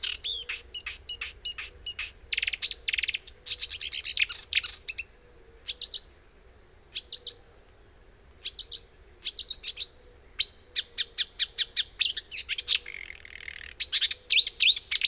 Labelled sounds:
Marsh Warbler (Acrocephalus palustris)
- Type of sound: song